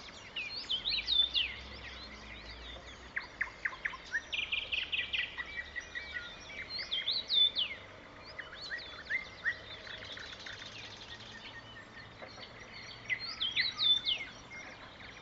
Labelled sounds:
Common Rosefinch (Carpodacus erythrinus)
- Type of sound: song